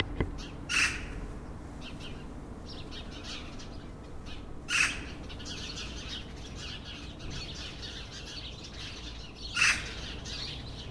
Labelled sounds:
Eurasian Magpie (Pica pica)
- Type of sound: call
- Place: Großfahner Kreis Gotha, Germany
- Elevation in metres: 199
- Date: 2014-10-01 07:30
- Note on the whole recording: Warnrufe einer Elster Aufnahme mit Olympus LS-5 Keine Nachbarbeitung Habitat. Hausgarten im Dorf